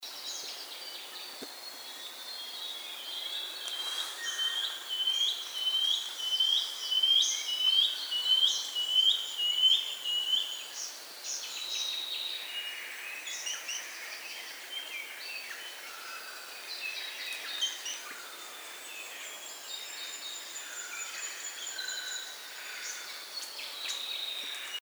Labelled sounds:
Shining Bronze Cuckoo (Chrysococcyx lucidus)
- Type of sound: song
- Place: Waipapa Ecological Area, Pureora Forest, North Island, New Zealand
- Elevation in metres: 300
- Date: 2015-11-24 09:30
- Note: Natural song from an unseen bird (same as in XC293155) about 7m up in midstory of native forest